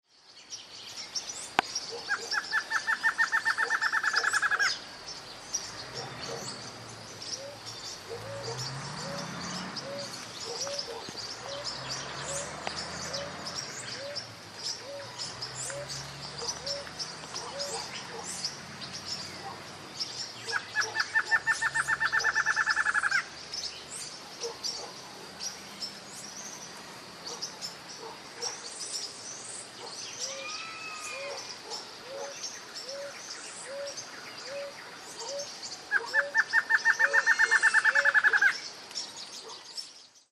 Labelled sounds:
Lined Antshrike (Thamnophilus tenuepunctatus)
- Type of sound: song
- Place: Sucúa, Morona Santiago, Ecuador
- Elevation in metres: 850
- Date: 2018-09-22 07:00